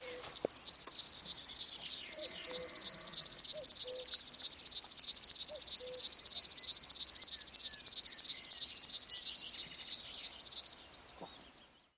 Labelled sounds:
River Warbler (Locustella fluviatilis)
- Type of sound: song
- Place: Lynge, Frøstrup, Thisted Municipality, North Denmark Region, Denmark
- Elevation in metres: 10
- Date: 2013-06-06 21:30
- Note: Recorded as video with Canon 7D Camera, sound file extracted with VLC media player